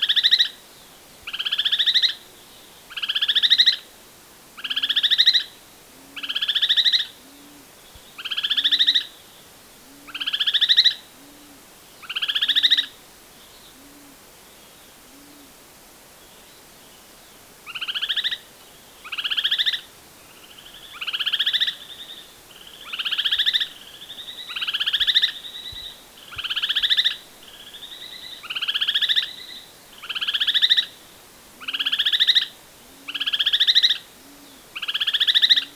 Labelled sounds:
Perija Tapaculo (Scytalopus perijanus)
- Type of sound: song